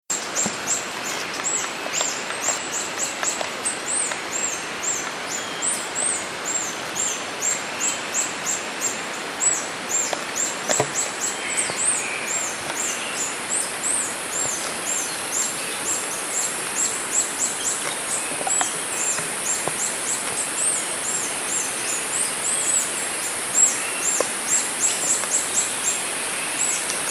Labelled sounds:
Reddish Hermit (Phaethornis ruber)
- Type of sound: song
- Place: Viçosa, Minas Gerais, Brazil
- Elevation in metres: 800
- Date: 2012-10-09 09:00